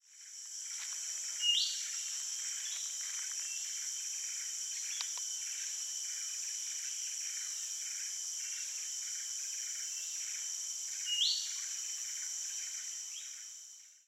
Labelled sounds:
Ferruginous Babbler (Pellorneum bicolor)
- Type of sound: call
- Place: Seribu Riam, Murung Raya, Central Kalimantan, Indonesia
- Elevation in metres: 850
- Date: 2014-04-19 15:00